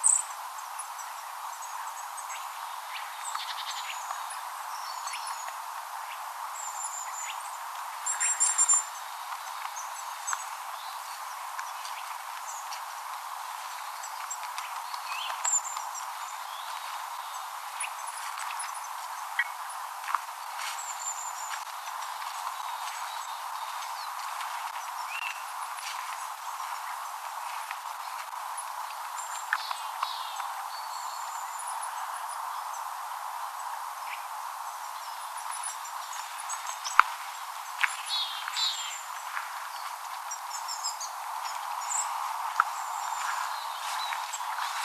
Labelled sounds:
Marsh Tit (Poecile palustris)
- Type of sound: call